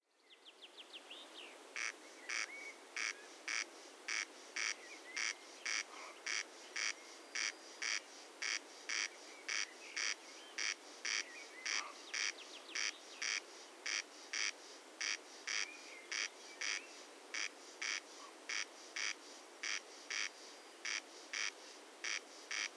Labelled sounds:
Corn Crake (Crex crex)
- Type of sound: song
- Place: Gmina Wyry (near Gostyn), Mikołów County, Silesian Voivodeship, Poland
- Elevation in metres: 240
- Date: 2020-06-14 21:00